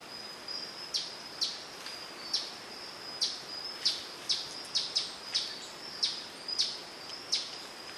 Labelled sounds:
Ruby-crowned Tanager (Tachyphonus coronatus)
- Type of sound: call
- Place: Balneário Camboriú, Balneário Camboriú, Santa Catarina, Brazil
- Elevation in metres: 70
- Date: 2014-08-20 15:30